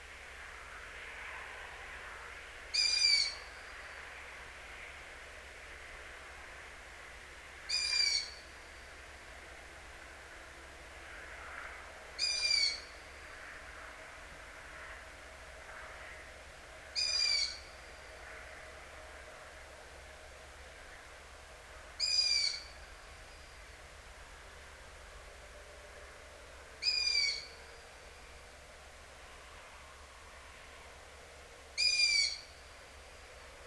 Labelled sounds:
Long-eared Owl (Asio otus)